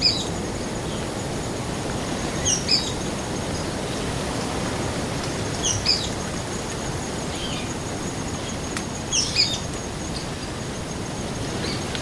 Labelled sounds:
Sooty-fronted Spinetail (Synallaxis frontalis)
- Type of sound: song